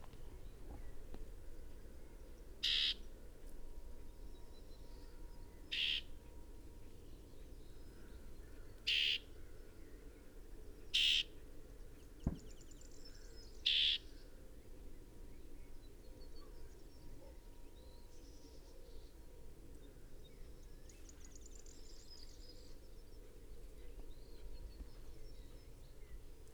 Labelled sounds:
Common Whitethroat (Curruca communis)
- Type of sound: call
- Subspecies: communis
- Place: Ryedale District (nearEast Lutton), North Yorkshire, England, United Kingdom
- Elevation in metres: 90
- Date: 2022-07-15 05:48